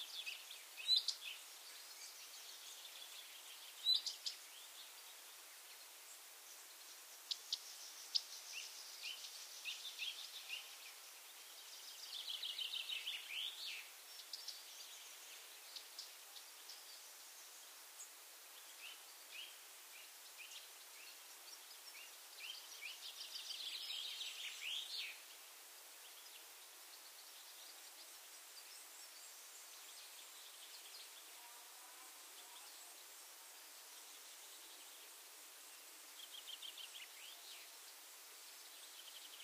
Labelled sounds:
Common Redstart (Phoenicurus phoenicurus)